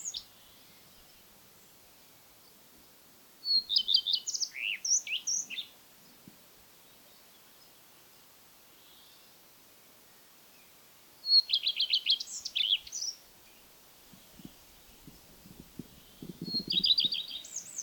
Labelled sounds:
Common Redstart (Phoenicurus phoenicurus)
- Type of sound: song